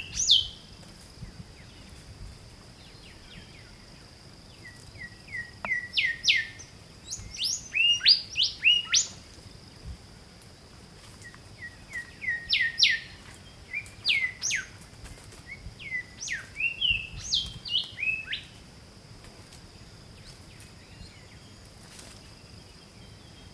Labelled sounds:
Australian Golden Whistler (Pachycephala pectoralis)
- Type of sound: song